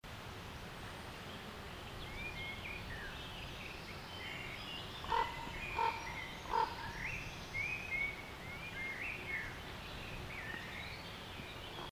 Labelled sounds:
Northern Raven (Corvus corax)
- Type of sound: call
- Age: adult
- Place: Rheinaue Worringen, Germany
- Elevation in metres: 40
- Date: 2021-06-13 10:37